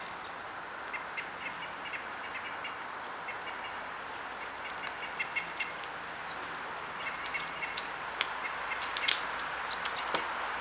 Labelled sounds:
Red Crossbill (Loxia curvirostra)